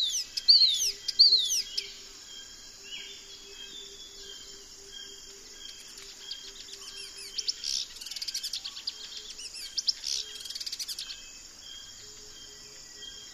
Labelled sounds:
Dusky Crested Flycatcher (Elminia nigromitrata)
- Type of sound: song